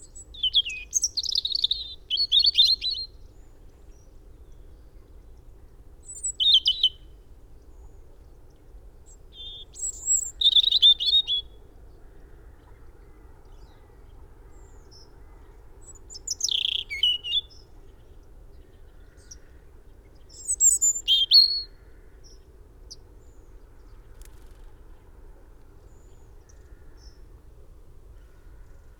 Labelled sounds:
European Robin (Erithacus rubecula)
- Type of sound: song